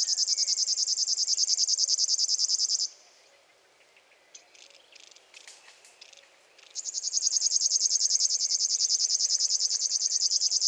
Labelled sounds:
River Warbler (Locustella fluviatilis)